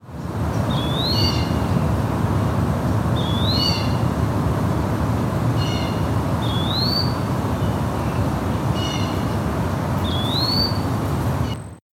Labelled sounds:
Eastern Wood Pewee (Contopus virens)
- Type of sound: song
- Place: Cherokee @ Camelia, Baton Rouge, East Baton Rouge Parish, Louisiana, United States
- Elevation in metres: 20
- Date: 2018-04-24 08:00